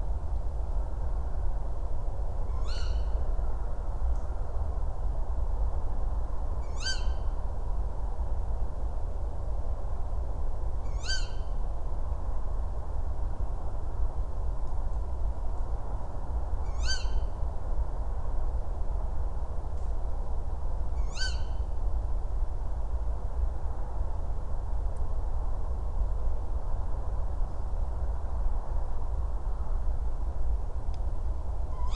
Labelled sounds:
Tawny Owl (Strix aluco)
- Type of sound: call